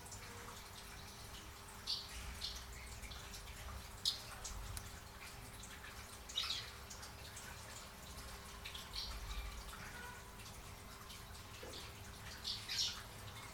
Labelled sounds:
Eurasian Crag Martin (Ptyonoprogne rupestris)